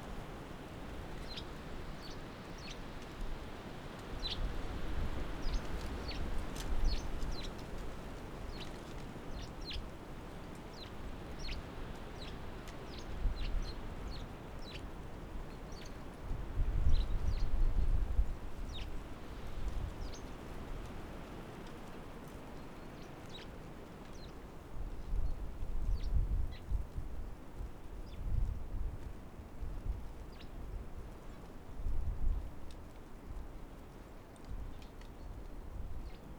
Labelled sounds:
Eurasian Tree Sparrow (Passer montanus)
- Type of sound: call